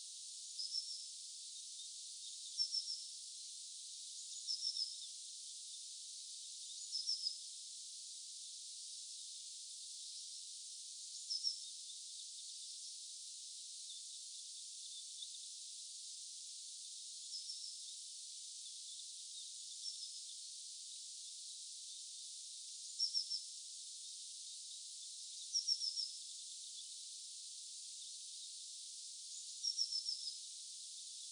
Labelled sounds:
Eurasian Blue Tit (Cyanistes caeruleus)